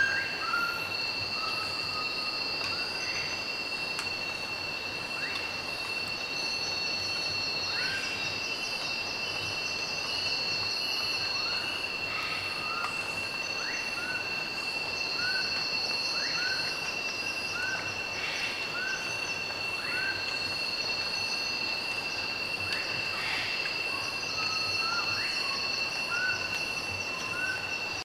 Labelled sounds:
Shovel-billed Kookaburra (Clytoceyx rex)
- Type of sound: song